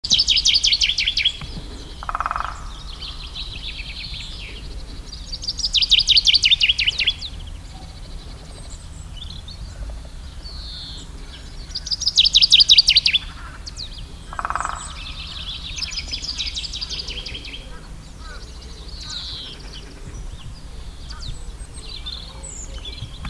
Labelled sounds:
Common Chaffinch (Fringilla coelebs)
- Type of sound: song
- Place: Mezőcsokonya, Kaposvári, Somogy County, Hungary
- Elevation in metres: 20
- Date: 2017-03-12 08:00